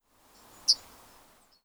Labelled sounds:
Yellowhammer (Emberiza citrinella)
- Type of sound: call
- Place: León (near Villafeliz de la Sobarriba), León, Castilla y León, Spain
- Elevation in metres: 900
- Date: 2023-12-09 12:00